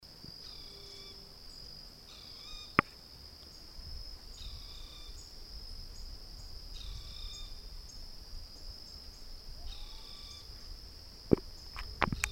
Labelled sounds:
Boat-billed Flycatcher (Megarynchus pitangua)
- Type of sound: call
- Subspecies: mexicanus
- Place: El Tizatillo, near Tegucigalpa, Honduras
- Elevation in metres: 1300
- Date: 2015-10-31 16:00